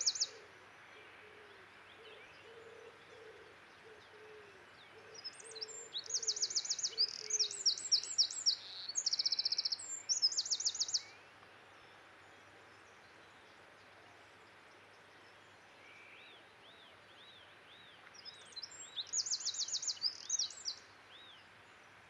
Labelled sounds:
Eurasian Wren (Troglodytes troglodytes)
- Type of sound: song